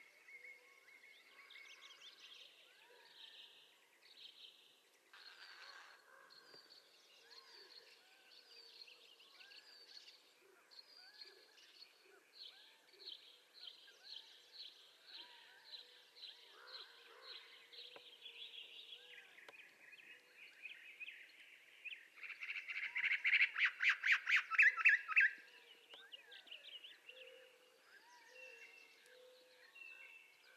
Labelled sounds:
Northern Mockingbird (Mimus polyglottos)